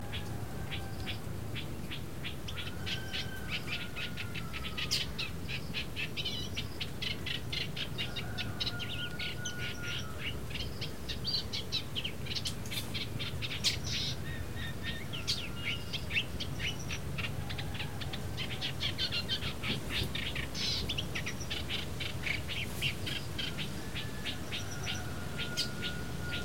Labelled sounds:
African Reed Warbler (Acrocephalus baeticatus)
- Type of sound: song
- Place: Mazimbu, Morogoro, Tanzania
- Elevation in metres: 450
- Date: 2011-12-09 09:00
- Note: ZoomH4n Rode videomic